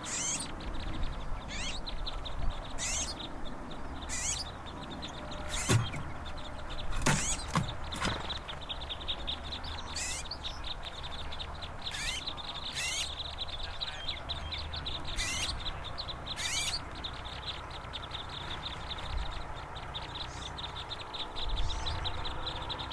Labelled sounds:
European Serin (Serinus serinus)
- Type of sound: call